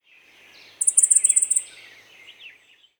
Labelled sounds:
Red Fody (Foudia madagascariensis)
- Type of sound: song
- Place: Alexandra Falls Car Park, Black River Gorges National Park, Savanne District, Mauritius
- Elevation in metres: 650
- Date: 2017-10-04 17:55